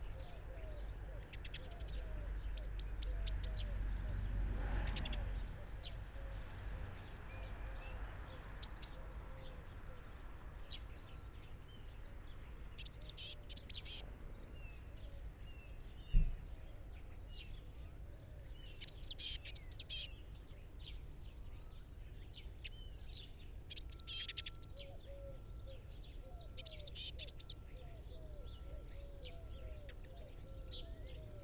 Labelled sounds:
Eurasian Blue Tit (Cyanistes caeruleus)
- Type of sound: call
- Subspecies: obscurus
- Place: Ryedale District (near Helperthorpe), North Yorkshire, England, United Kingdom
- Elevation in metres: 80
- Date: 2019-01-04 08:15